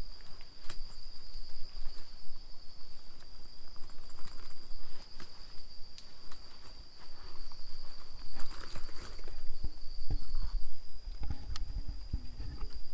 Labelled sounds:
Sooty-headed Wren (Pheugopedius spadix)
- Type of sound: song